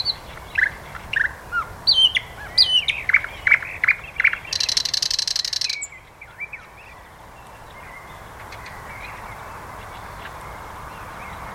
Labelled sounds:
Thrush Nightingale (Luscinia luscinia)
- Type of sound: song